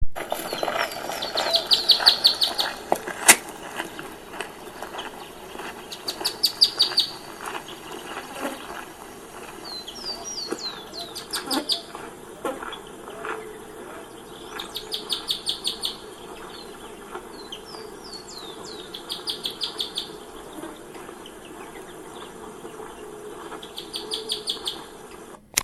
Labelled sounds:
Chaco Earthcreeper (Tarphonomus certhioides)
- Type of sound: call, song
- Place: east of Las Lajitas, off KM 52, Argentina
- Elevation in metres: 52
- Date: 2007-11-23 08:38